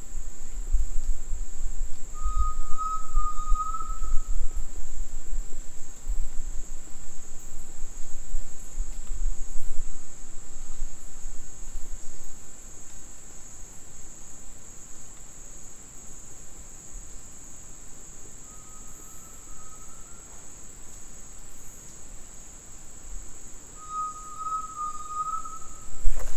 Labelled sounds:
Undulated Tinamou (Crypturellus undulatus)
- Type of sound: song